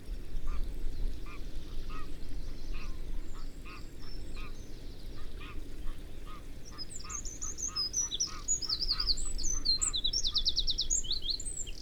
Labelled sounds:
Eurasian Wren (Troglodytes troglodytes)
- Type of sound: song